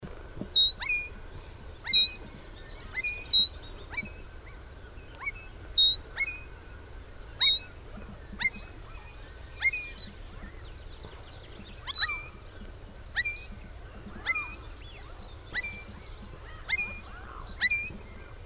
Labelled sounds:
Common Gull (Larus canus)
- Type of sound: call
- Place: Estonia, Baltic Sea near Merikula, Latvia
- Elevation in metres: 76
- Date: 2011-03-10 15:00
- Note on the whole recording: Copulation